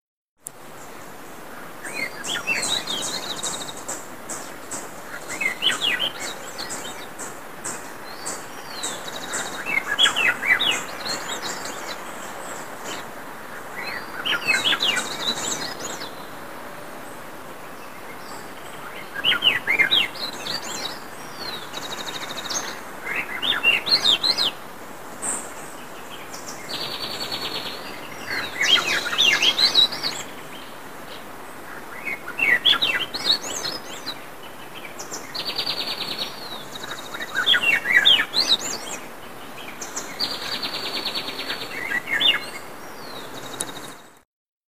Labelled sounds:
Swainson's Thrush (Catharus ustulatus)
- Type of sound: song
- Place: Humedal de Cordoba, Bogota, Cundinamarca, Colombia
- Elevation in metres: 2600
- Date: 2016-04-11 07:25